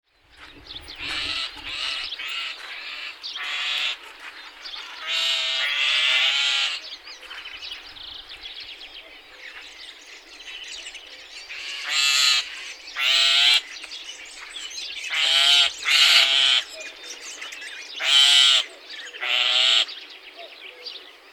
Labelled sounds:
Great Grey Shrike (Lanius excubitor)
- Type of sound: alarm call, call
- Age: adult, juvenile
- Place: Gmina Szreńsk (near Wola Proszkowska), Mława County, Masovian Voivodeship, Poland
- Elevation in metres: 110
- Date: 2014-05-19 09:00
- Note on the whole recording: In the background Fieldfare attacks. Habitat: trees and shrubs among the meadows